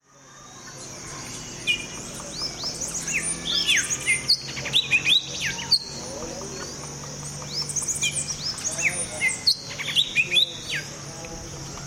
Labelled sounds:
Olivaceous Saltator (Saltator olivascens)
- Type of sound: song
- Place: Altamira, Barinas, Venezuela
- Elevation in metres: 120
- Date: 2010-02-01 00:00